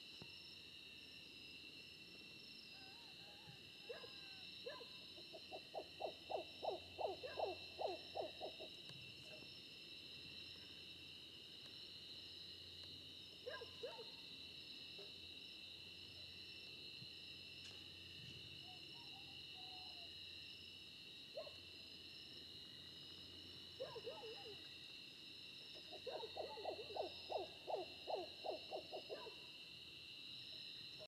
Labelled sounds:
Mottled Owl (Strix virgata)
- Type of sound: song